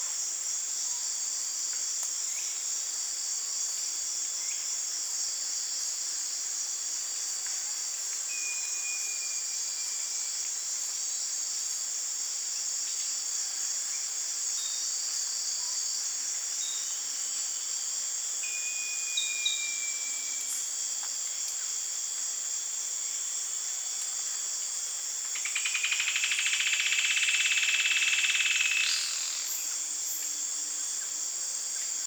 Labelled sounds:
Yellow-billed Jacamar (Galbula albirostris)